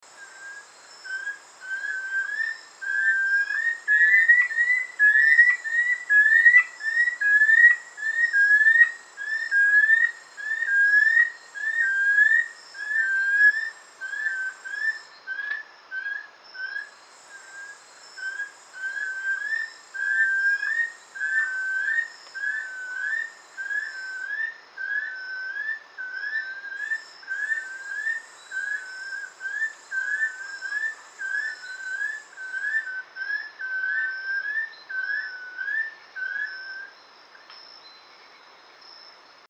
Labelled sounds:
Uniform Crake (Amaurolimnas concolor)
- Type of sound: song
- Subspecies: castaneus
- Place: Yankuam Lodge, Zamora Chinchipe, Ecuador
- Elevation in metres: 900
- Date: 2018-03-31